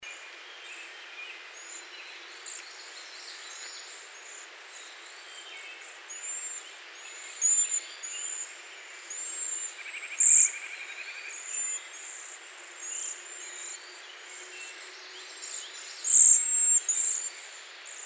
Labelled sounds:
Cedar Waxwing (Bombycilla cedrorum)
- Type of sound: call
- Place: Huntingdon Valley, PA, United States
- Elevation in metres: 50
- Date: 2011-05-22
- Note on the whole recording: 15 or so birds